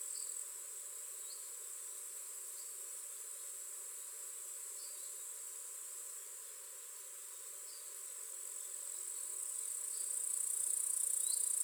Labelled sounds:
Common Chiffchaff (Phylloscopus collybita)